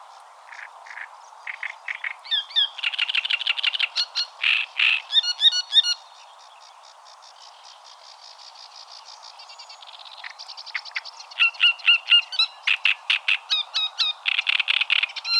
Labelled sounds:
Great Reed Warbler (Acrocephalus arundinaceus)
- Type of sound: song
- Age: adult
- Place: Strängnäs Municipality, Södermanland County, Sweden
- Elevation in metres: 10
- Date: 2023-05-22 07:15